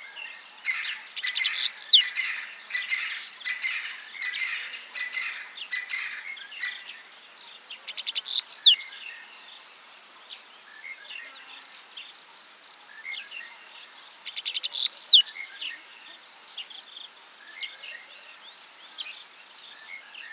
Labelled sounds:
Cinnamon-breasted Bunting (Emberiza tahapisi)
- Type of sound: song